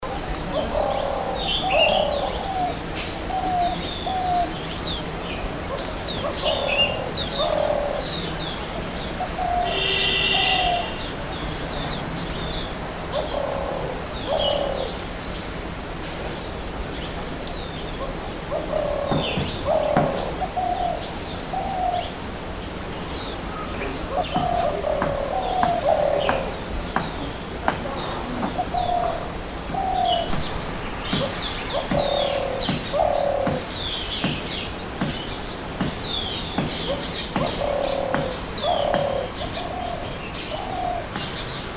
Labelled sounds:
Spotted Dove (Spilopelia chinensis)
- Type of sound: song
- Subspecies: suratensis
- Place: Tiger Camp Lodge, Pampapuri, Uttarakhand, India
- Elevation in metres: 200
- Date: 2011-03-03
- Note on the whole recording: Two birds and a car horn